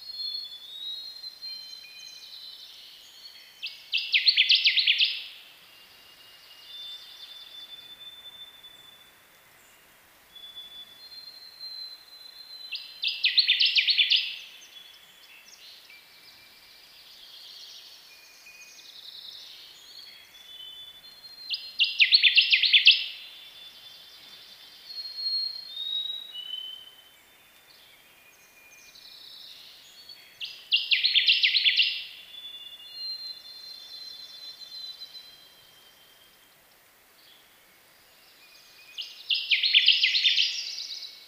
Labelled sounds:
Connecticut Warbler (Oporornis agilis)
- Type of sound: song